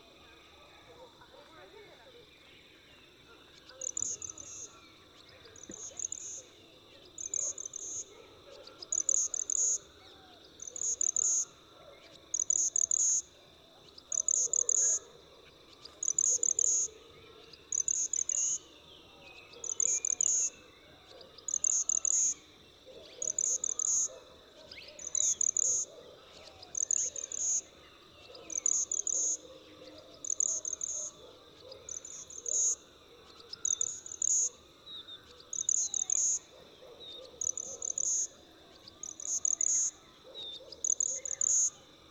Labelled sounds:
West Himalayan Bush Warbler (Locustella kashmirensis)
- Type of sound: song